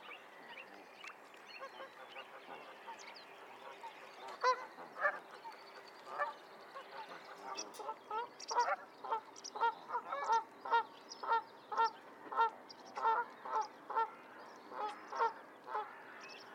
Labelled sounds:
Canada Goose (Branta canadensis)
- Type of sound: call